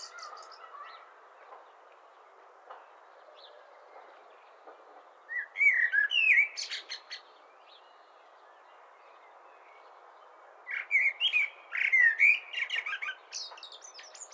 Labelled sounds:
Common Blackbird (Turdus merula)
- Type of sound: song